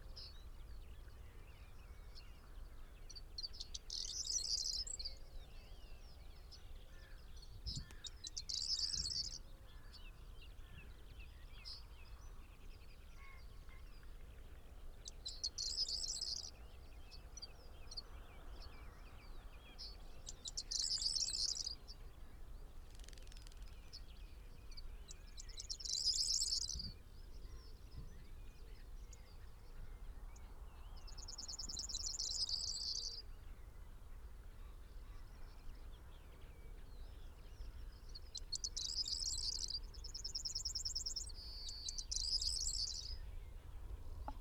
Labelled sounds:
Corn Bunting (Emberiza calandra)
- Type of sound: song